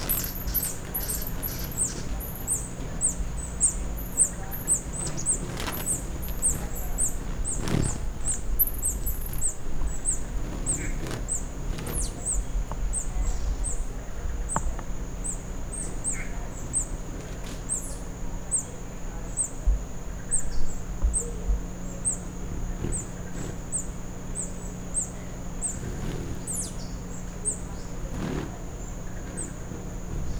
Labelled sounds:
White-necked Jacobin (Florisuga mellivora)
- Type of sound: call
- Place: Chan Chich lodge, Belize
- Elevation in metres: 140
- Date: 2019-03-05 16:16